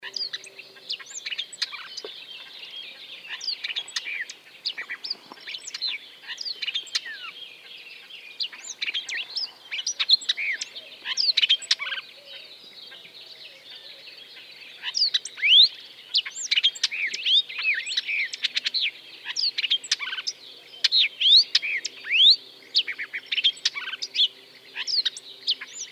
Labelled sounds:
Hooded Oriole (Icterus cucullatus)
- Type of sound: song
- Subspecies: nelsoni
- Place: Portal, Arizona, United States
- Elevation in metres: 1400
- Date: 2013-06-22 04:50
- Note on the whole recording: one-year-old male dawn song with much appropriation, incl. perhaps Brown-crested Flycatcher, Verdin; singing from top of a mesquite before sunrise, cleanest cut of the series of three